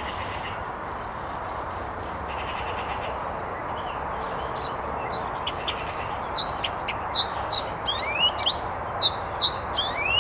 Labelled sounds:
Blyth's Reed Warbler (Acrocephalus dumetorum)
- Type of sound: song